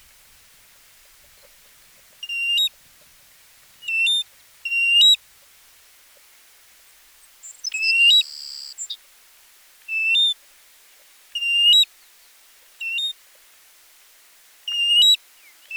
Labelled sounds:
American Golden Plover (Pluvialis dominica)
- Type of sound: call